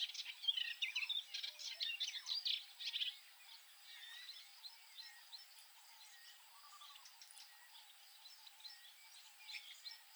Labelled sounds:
Western Olivaceous Warbler (Iduna opaca)
- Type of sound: song